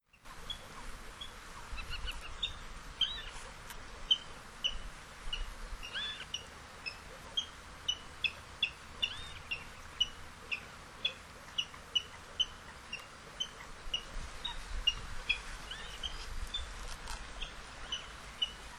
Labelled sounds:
Water Rail (Rallus aquaticus)
- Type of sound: song
- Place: Gmina Twardogóra (near Lędzina), milicki, Województwo dolnośląskie, Poland
- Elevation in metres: 130
- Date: 2015-04-10 05:32
- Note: Called with a flock of moor frogs